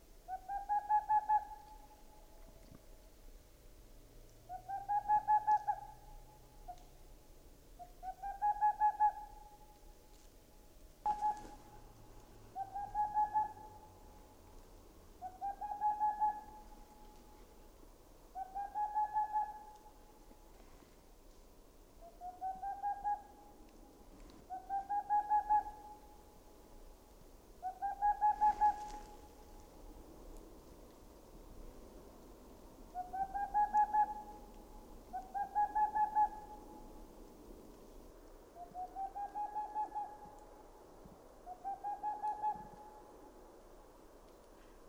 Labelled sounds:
Boreal Owl (Aegolius funereus)
- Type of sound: song